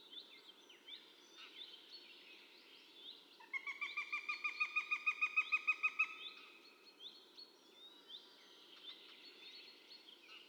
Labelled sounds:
Northern Goshawk (Accipiter gentilis)
- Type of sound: call